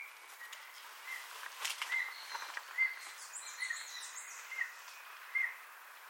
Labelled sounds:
Santa Marta Bush Tyrant (Myiotheretes pernix)
- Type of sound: call
- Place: Ciénaga, Magdalena, Colombia
- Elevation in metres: 2500
- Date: 2016-12-20 09:30